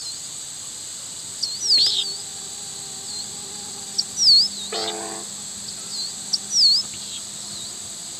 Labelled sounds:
Common Nighthawk (Chordeiles minor)